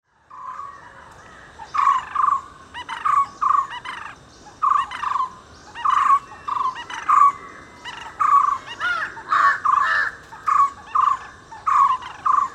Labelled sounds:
White-cheeked Barbet (Psilopogon viridis)
- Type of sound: song
- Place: Indian Institute of Science (IISc) Campus, Karnataka, India
- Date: 2019-04-04 6:24